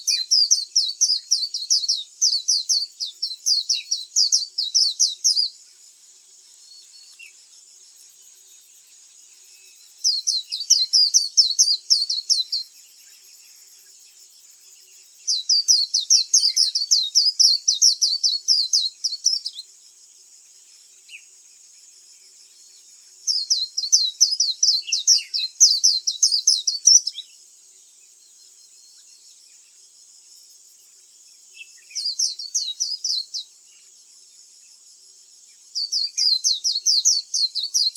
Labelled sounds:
Swinhoe's White-eye (Zosterops simplex)
- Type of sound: song